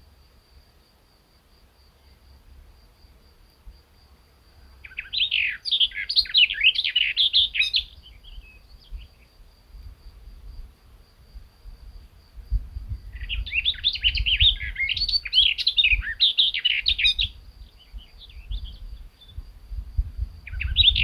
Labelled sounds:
Barred Warbler (Curruca nisoria)
- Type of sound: song